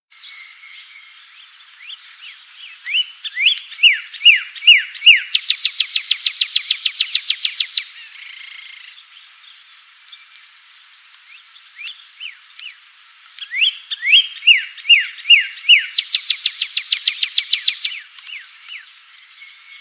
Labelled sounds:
Northern Cardinal (Cardinalis cardinalis)
- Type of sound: song
- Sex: male
- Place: Portal, Cochise County, Arizona, United States
- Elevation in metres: 1500
- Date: 2015-04-26 11:30